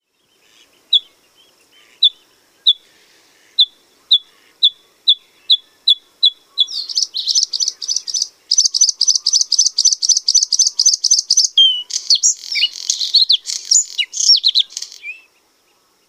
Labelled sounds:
Bluethroat (Luscinia svecica)
- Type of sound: song
- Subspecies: cyanecula
- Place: Hanenplas, De Cocksdorp, Texel, Noord-Holland, Netherlands
- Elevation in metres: 0
- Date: 2012-04-22 05:00
- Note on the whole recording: Song of perched bird from breeding site in reed bed